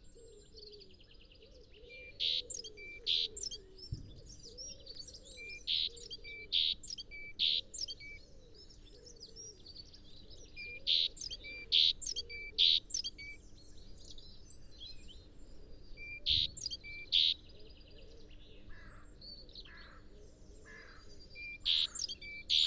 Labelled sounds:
Great Tit (Parus major)
- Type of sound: call